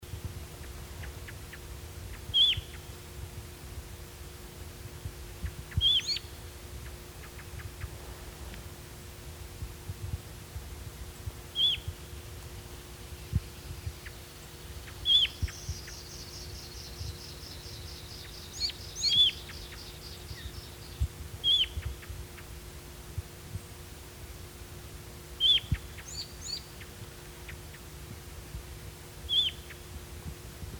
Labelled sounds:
Chiguanco Thrush (Turdus chiguanco)
- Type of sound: call
- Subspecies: anthracinus
- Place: Argentina Salta: Finca El Candado, Argentina
- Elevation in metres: 2920
- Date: 2009-03-27 08:50